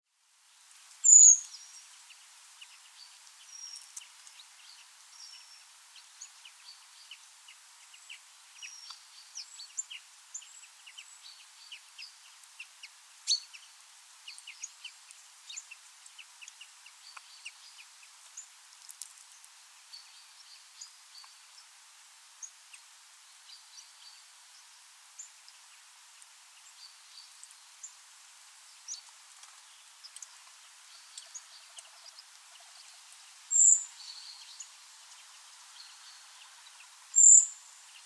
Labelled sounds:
Eurasian Treecreeper (Certhia familiaris)
- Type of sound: call
- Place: Lümanda vald, Saaremaa, Estonia
- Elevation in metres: 0
- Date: 2017-09-23 07:38